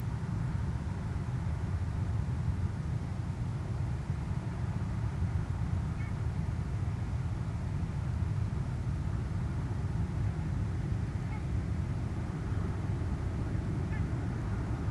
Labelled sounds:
Barnacle Goose (Branta leucopsis)
- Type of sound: nocturnal flight call
- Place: Tory Island, County Donegal, County Donegal, Ireland
- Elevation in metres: 10
- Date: 2021-10-05 02:00